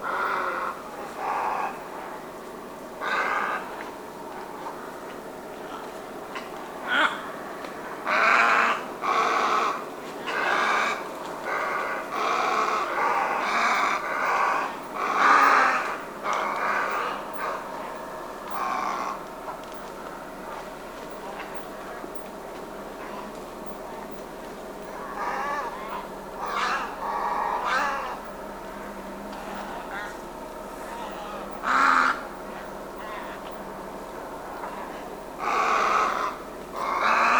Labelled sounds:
Little Egret (Egretta garzetta)